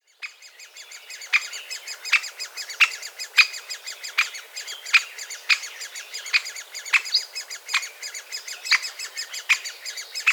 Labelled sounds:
Great Spotted Woodpecker (Dendrocopos major)
- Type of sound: alarm call, begging call
- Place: Tiuruniemi, Lappeenranta, South Karelia, Finland
- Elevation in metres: 80
- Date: 2017-06-10 06:27